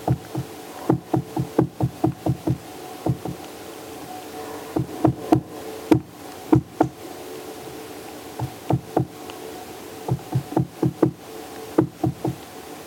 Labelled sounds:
Black Woodpecker (Dryocopus martius)
- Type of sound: drumming